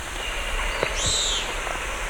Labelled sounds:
Zimmer's Flatbill (Tolmomyias assimilis)
- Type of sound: song
- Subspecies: examinatus
- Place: Rio Grande, Sierra de Imataca, Bolivar, Venezuela
- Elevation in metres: 320
- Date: 1994-07-15
- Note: Single song